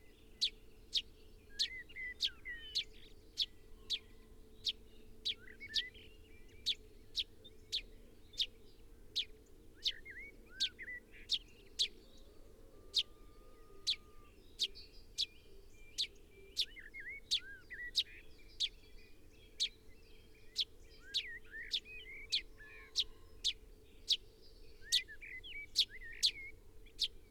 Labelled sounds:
Eurasian Tree Sparrow (Passer montanus)
- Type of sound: call